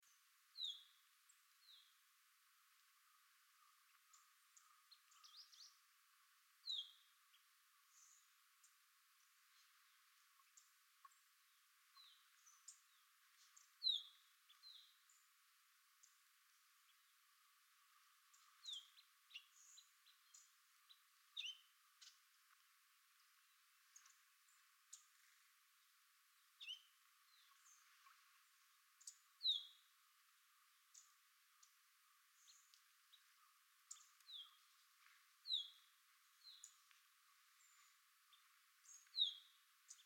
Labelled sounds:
Olive Warbler (Peucedramus taeniatus)
- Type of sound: call
- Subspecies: taeniatus
- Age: adult
- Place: Cañada de León, Santa Catarina Ixtepeji, Oaxaca, Mexico
- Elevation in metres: 2900
- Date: 2021-12-20 12:00